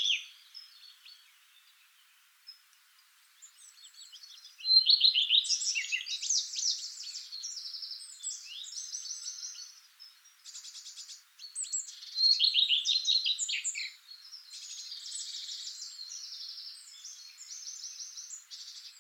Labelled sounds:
Common Redstart (Phoenicurus phoenicurus)
- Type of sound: song